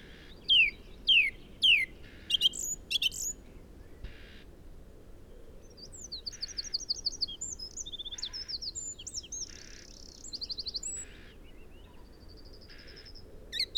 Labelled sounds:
Song Thrush (Turdus philomelos)
- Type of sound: song